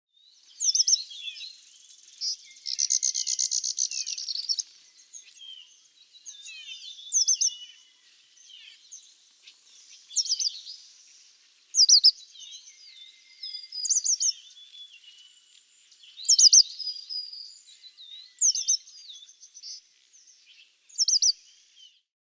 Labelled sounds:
Rufous-vented Yuhina (Yuhina occipitalis)
- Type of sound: call
- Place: Upper Mandala road, Arrunachal Pradesh, India
- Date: 2018-04-05 08:00